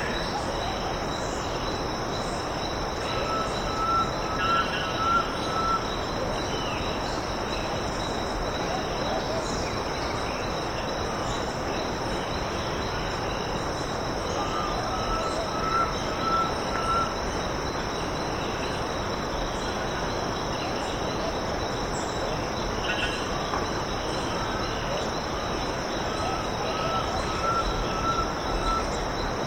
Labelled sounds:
Fasciated Antshrike (Cymbilaimus lineatus)
- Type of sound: song